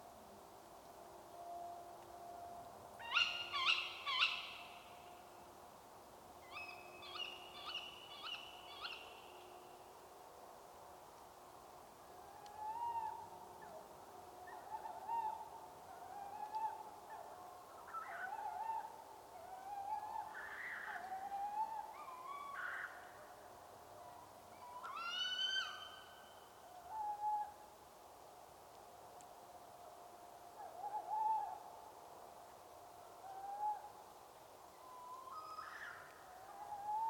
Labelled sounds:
Tawny Owl (Strix aluco)
- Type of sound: song
- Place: Gaaden, Mödling District, Lower Austria, Austria
- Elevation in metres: 360
- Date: 2022-04-25 21:00
- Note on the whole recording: zumindest 1 Paar, Bässe etwas gefiltert, eine Sequenz herausgeschnitten